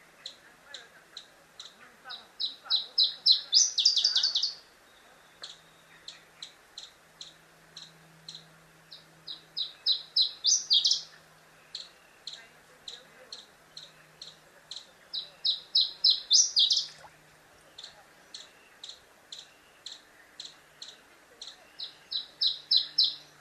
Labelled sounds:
Iberian Chiffchaff (Phylloscopus ibericus)
- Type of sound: song